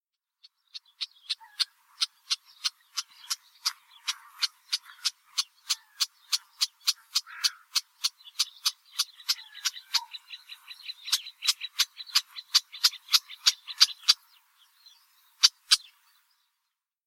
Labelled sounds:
Red-backed Shrike (Lanius collurio)
- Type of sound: alarm call
- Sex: female
- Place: Lurcy-Lévis, Allier, Auvergne, France
- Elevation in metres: 260
- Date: 2015-07-12 09:44